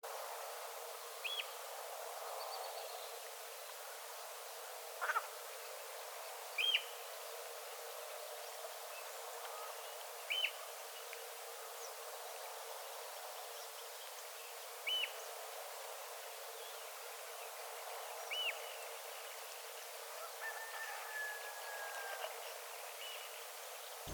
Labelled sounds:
Eurasian Oystercatcher (Haematopus ostralegus)
- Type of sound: flight call
- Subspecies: buturlini
- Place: Kazaly District, Kyzylorda Province, Kazakhstan
- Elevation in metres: 90
- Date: 2014-05-16 04:30